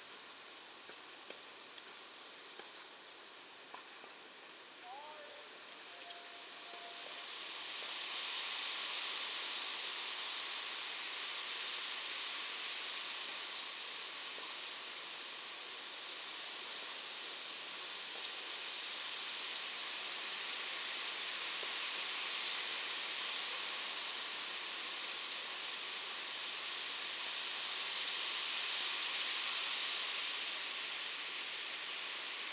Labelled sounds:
Spotted Flycatcher (Muscicapa striata)